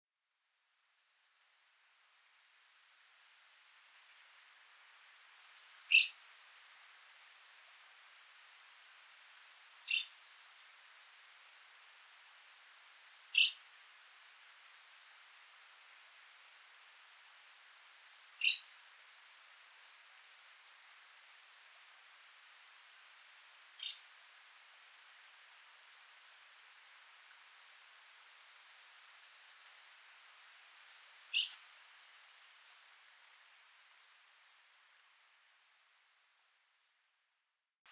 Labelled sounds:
Olivaceous Flatbill (Rhynchocyclus olivaceus)
- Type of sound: call
- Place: Reserva San Fransisco, Torti, Panama
- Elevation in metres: 90
- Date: 2023-12-24 09:19